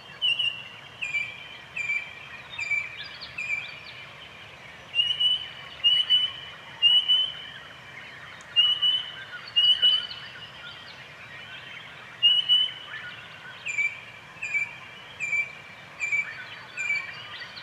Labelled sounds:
Noisy Miner (Manorina melanocephala)
- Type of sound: dawn song